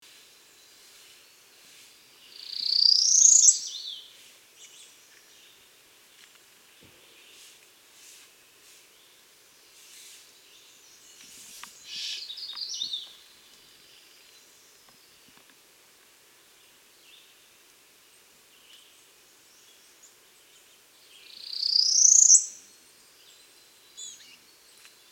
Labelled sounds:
Northern Parula (Setophaga americana)
- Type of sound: song
- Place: Tahquamenon Falls State Park, Luce, Michigan, United States
- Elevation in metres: 220
- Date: 2013-07-09 07:26
- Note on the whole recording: Singing from just inside woods next to our campsite. Recorded with homemade parabola and Olympus LS-10S